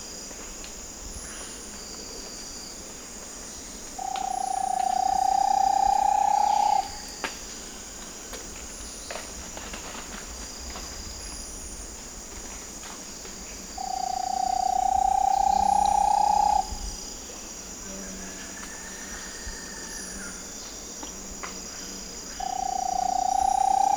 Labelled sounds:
Bahia Tapaculo (Eleoscytalopus psychopompus)
- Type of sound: song